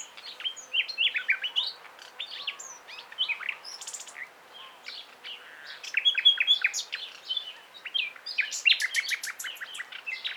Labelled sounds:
Common Nightingale (Luscinia megarhynchos)
- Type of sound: song